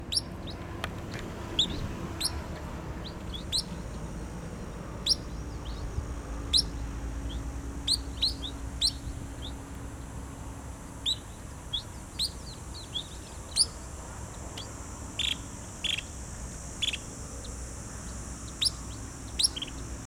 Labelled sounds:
Wilson's Plover (Charadrius wilsonia)
- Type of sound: call
- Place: San Lorenzo, Valle, Honduras
- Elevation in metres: 10
- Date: 2013-05-16 08:30